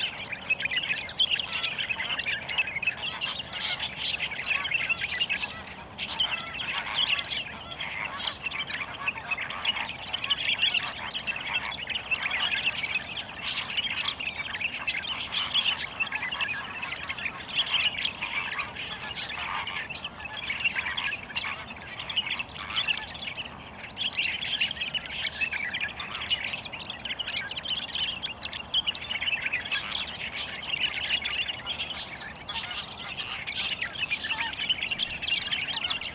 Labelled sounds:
Greater Flamingo (Phoenicopterus roseus)
- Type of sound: call